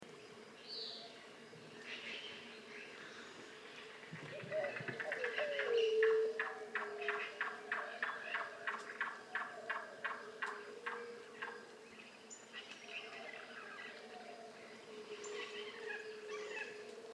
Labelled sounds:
Yellow-billed Cuckoo (Coccyzus americanus)
- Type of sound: call
- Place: Cañón Cieneguilla, Alamos, Sonora, MX, Mexico
- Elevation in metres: 400
- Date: 2019-07-25 06:32
- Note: almost certainly different from any recorded earlier; a.k.a. C. a. occidentalis